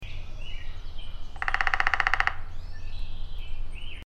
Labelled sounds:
Downy Woodpecker (Dryobates pubescens)
- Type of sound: call
- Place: Swan Lake, Victoria, Vancouver Island, BC, Canada
- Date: 2013-04-14 08:48